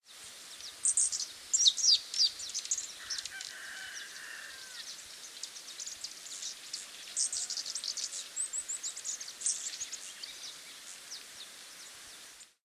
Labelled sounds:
Tyrian Metaltail (Metallura tyrianthina)
- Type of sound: call
- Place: Apaya-Andamarca road, Junín, Peru
- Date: 2008-08-06 07:15
- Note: ID certainty 100%. (Archiv. tape 538 side A track 12 seq. B)